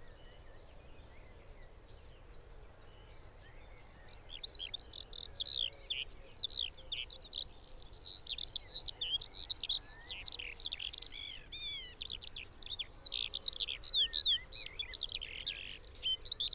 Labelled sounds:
Eurasian Skylark (Alauda arvensis)
- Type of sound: song